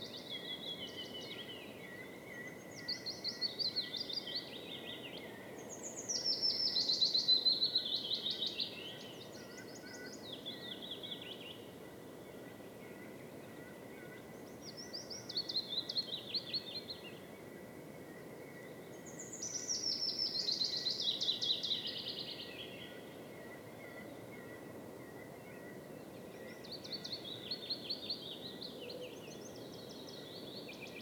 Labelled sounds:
Willow Warbler (Phylloscopus trochilus)
- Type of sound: song